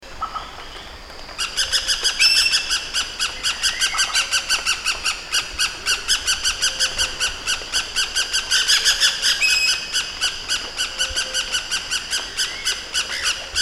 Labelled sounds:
Pearly Parakeet (Pyrrhura lepida)
- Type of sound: call, song
- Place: Pacajá, Pacajá, Pará, Brazil
- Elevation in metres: 110
- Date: 2015-01-28 08:00